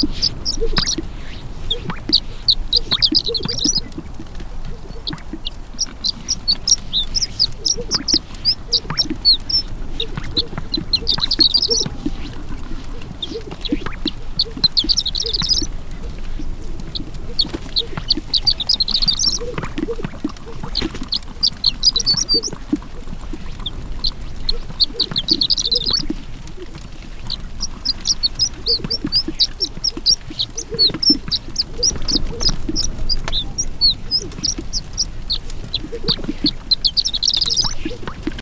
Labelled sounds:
Sage Grouse (Centrocercus urophasianus)
- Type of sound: song